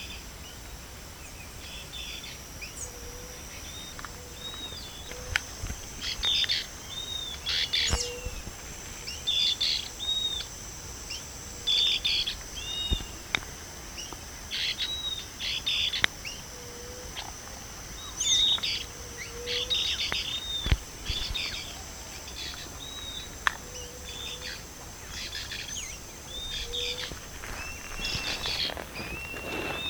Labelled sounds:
Southern Beardless Tyrannulet (Camptostoma obsoletum)